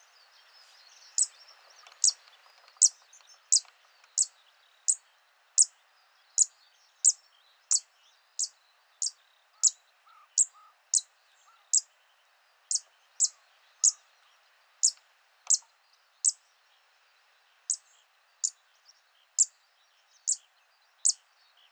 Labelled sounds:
Zitting Cisticola (Cisticola juncidis)
- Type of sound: song, subsong
- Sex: male
- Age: adult
- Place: Arrondissement de Bayeux (near Saint-Pierre-du-Mont), Calvados, Normandy, France
- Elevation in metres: 20
- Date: 2024-03-06 13:18
- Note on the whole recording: Not in flight but sang perched on a bush, with a few subsong notes (cab be heard at 00:50 for example)